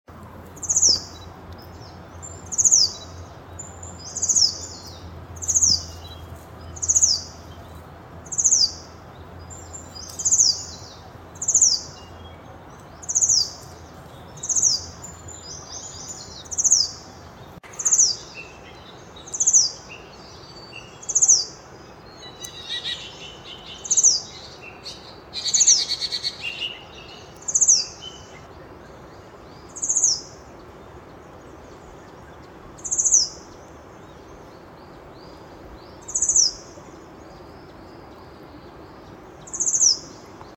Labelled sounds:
Rufous-faced Warbler (Abroscopus albogularis)
- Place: Tingtibi, Bhutan
- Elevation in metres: 850
- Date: 2021-03-22 09:00